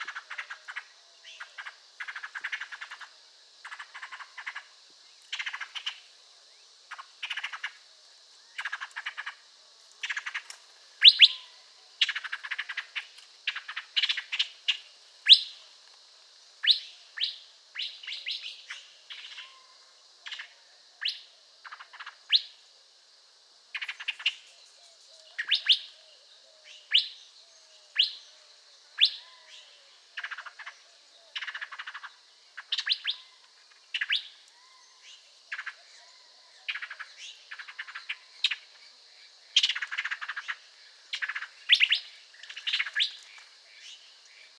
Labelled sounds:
Curve-billed Thrasher (Toxostoma curvirostre)
- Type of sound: call